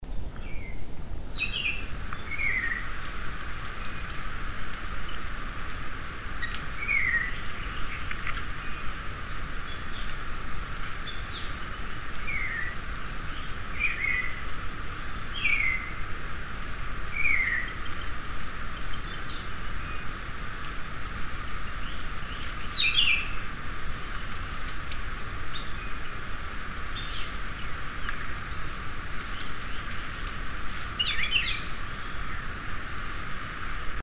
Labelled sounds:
Buff-throated Saltator (Saltator maximus)
- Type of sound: song
- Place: Estacion La Pradera (parte alta), Municipio Don Matias, Antioquia, Colombia
- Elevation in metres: 1550
- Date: 2000-06-19 11:10